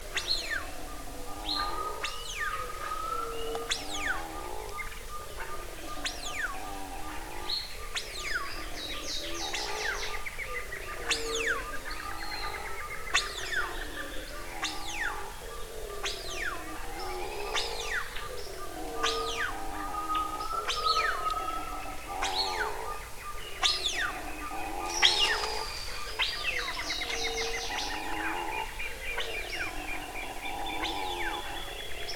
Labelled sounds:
Bare-faced Curassow (Crax fasciolata)
- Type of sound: call
- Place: Pantanal, Pixaim area, Mato Grosso, Brazil
- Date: 2005-07-31 07:30
- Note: ID certainty 100%. (Archiv. tape 378 side B track 27 seq. A)